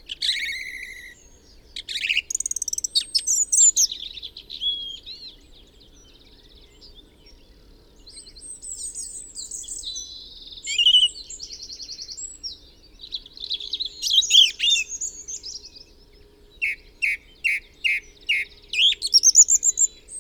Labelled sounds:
Song Thrush (Turdus philomelos)
- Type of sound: song